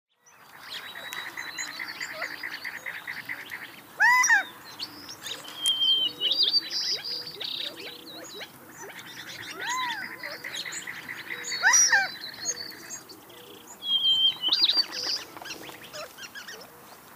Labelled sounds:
Gambel's Quail (Callipepla gambelii)
- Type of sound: call
- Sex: male
- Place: bird feeders on Foothills Road, Portal, Arizona, United States
- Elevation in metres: 1400
- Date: 2015-03-30 11:52
- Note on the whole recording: male perched on mesquite bush near active bird feeders, many other quail in area and some calling also